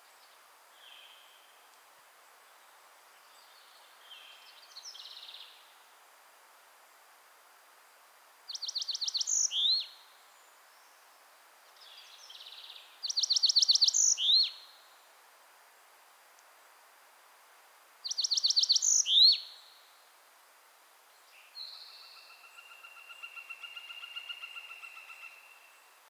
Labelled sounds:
Yellow-eyed Junco (Junco phaeonotus)
- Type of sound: song